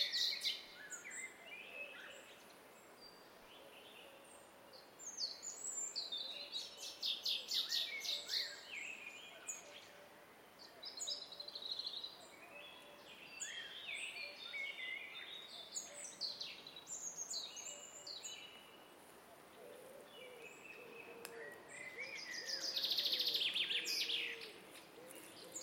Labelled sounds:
Common Chaffinch (Fringilla coelebs)